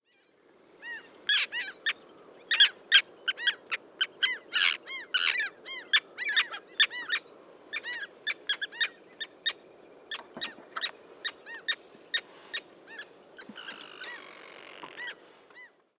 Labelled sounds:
Common Tern (Sterna hirundo)
- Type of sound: alarm call, call, flight call
- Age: adult
- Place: Skjelsviksjøen, Bindal Municipality, Nordland, Norway
- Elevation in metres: 0
- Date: 2021-06-03 19:15